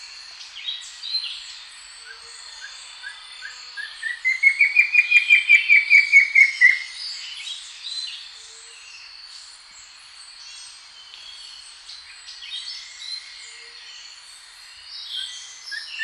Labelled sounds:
Cocoa Woodcreeper (Xiphorhynchus susurrans)
- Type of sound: song